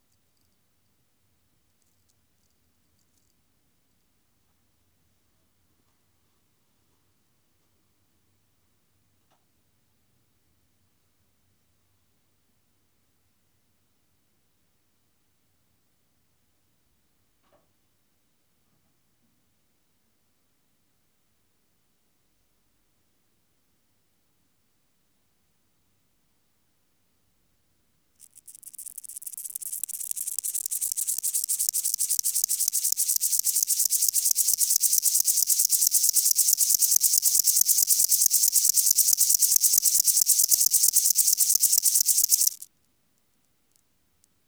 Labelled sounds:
Chorthippus apricarius
- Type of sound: calling song